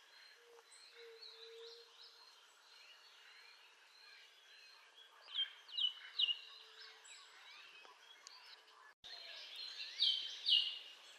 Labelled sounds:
Streak-backed Oriole (Icterus pustulatus)